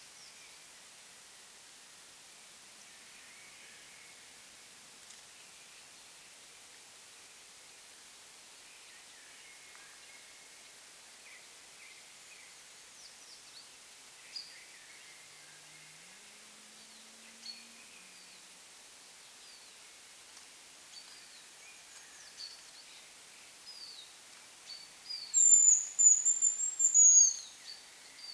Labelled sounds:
Hazel Grouse (Tetrastes bonasia)
- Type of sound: song